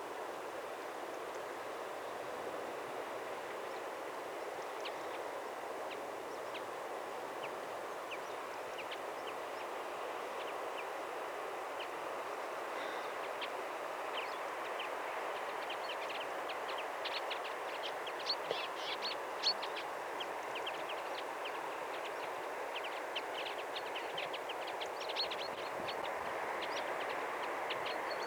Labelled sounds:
Brambling (Fringilla montifringilla)